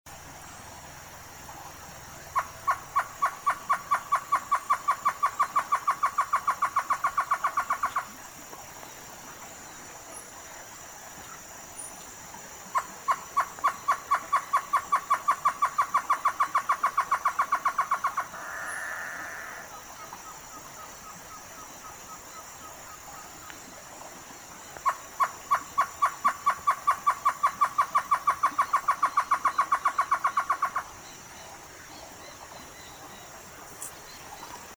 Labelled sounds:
Great Antshrike (Taraba major)
- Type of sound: song
- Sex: male
- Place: Puerto Leguízamo, Putumayo, Colombia
- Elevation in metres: 190
- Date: 2020-11-21 07:30